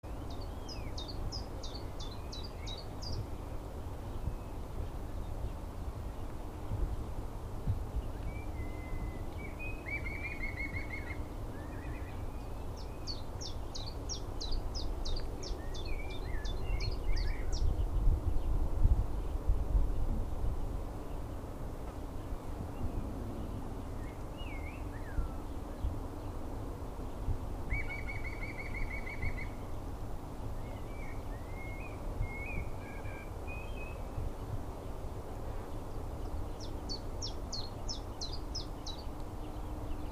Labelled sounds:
Common Chiffchaff (Phylloscopus collybita)
- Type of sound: song
- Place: parque del dragón, alcalá de guadaíra, sevilla, andalucía, Spain
- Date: 2014-03-23